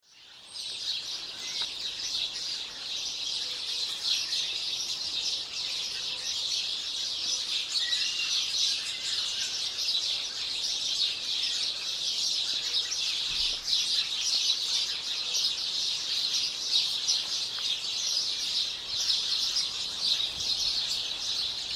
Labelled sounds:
House Sparrow (Passer domesticus)
- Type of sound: call, flock
- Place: Vila Praia de Âncora, Caminha, Viana do Castelo, Portugal
- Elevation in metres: 10
- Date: 2023-06-15 21:12